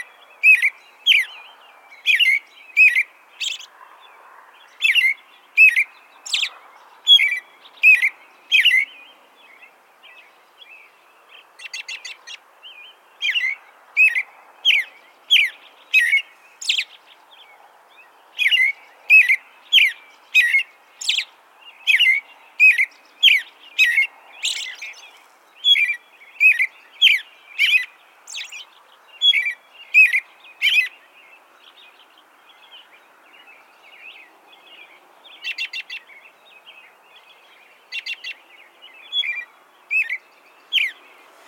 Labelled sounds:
American Robin (Turdus migratorius)
- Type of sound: song